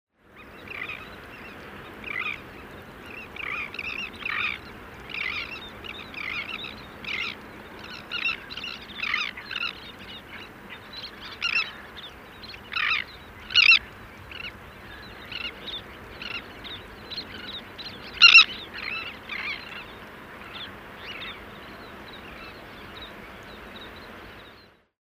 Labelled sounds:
Elegant Tern (Thalasseus elegans)
- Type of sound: flight call
- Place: Tijuana Slough NWR, trail from south end of 5th street, Imperial Beach, California, United States
- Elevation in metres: 0
- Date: 2015-04-21 08:00
- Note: a few flying along beach